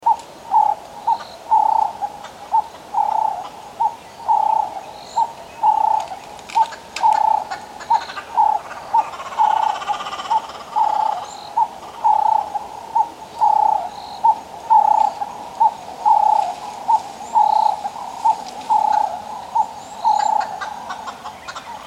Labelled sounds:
Green Wood Hoopoe (Phoeniculus purpureus)
- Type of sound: call
- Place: Hoedspruit, South Africa
- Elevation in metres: 550
- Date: 2020-04-03 06:00